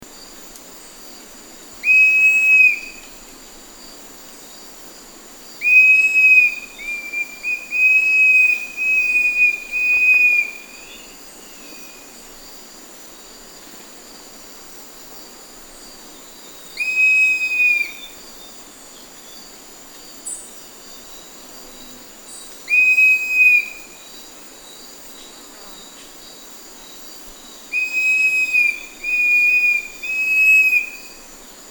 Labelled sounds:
Cinereous Mourner (Laniocera hypopyrra)
- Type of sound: song
- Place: RPPN Estação Veracel, Santa Cruz Cabrália, Bahia, Brazil
- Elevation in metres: 90
- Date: 2016-09-16 17:00